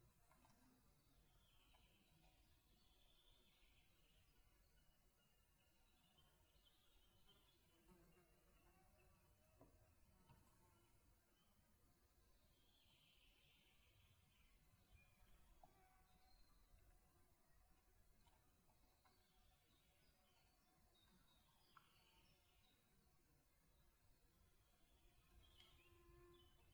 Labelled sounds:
Black Woodpecker (Dryocopus martius)
- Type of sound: flight call